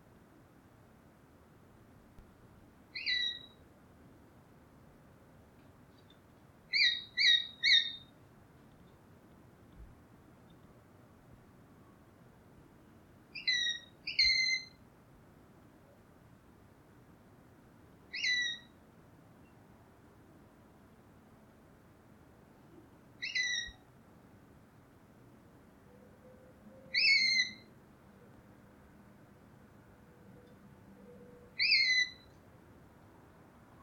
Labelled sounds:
Eurasian Pygmy Owl (Glaucidium passerinum)
- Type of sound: call